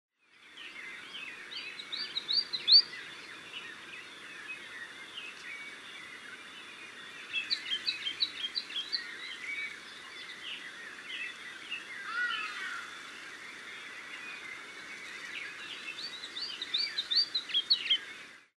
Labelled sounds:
Yellow-throated Woodland Warbler (Phylloscopus ruficapilla)
- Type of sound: song
- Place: Oribi gorge, Kwazulu-Natal, South Africa
- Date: 2014-10-30 16:00